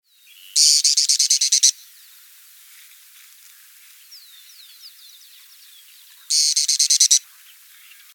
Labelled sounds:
Plain-mantled Tit-Spinetail (Leptasthenura aegithaloides)
- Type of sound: song
- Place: Laguna Verde, Tierra del Fuego, XII Region, Chile
- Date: 2005-11-15